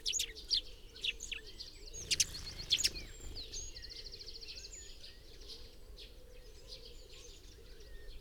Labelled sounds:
Eurasian Tree Sparrow (Passer montanus)
- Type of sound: call
- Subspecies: montanus
- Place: Ryedale District (near West Lutton), North Yorkshire, England, United Kingdom
- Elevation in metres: 100
- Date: 2018-05-07 06:15